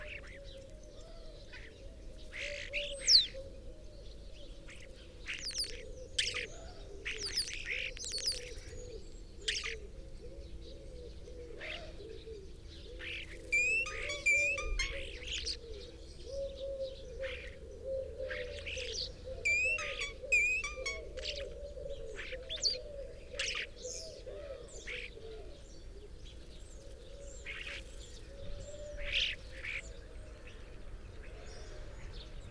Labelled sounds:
Common Starling (Sturnus vulgaris)
- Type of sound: call, song
- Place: Ryedale District (near Helperthorpe), North Yorkshire, England, United Kingdom
- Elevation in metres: 80
- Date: 2017-08-27 08:26
- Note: Starling call ... song ..? not filtered ... parabolic ... background noise